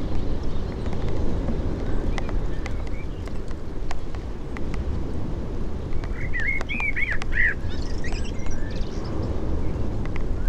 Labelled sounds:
Common Blackbird (Turdus merula)
- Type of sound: song